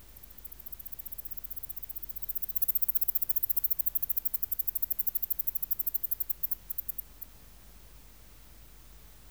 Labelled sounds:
Mormon Cricket (Anabrus simplex)
- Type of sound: calling song
- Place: Colorado, Nederland bei Boulder, United States
- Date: 1995-08-26